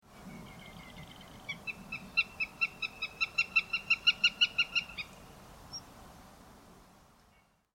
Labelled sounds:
Eurasian Sparrowhawk (Accipiter nisus)
- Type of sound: call
- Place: Sete Fontes, São Victor (near Braga) Braga, Portugal
- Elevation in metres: 220
- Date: 2024-04-09 11:50